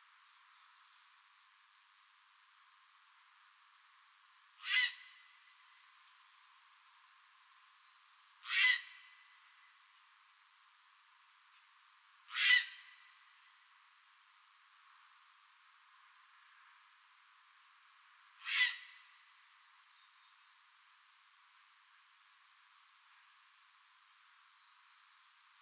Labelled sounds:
Grey Heron (Ardea cinerea)
- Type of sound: nocturnal flight call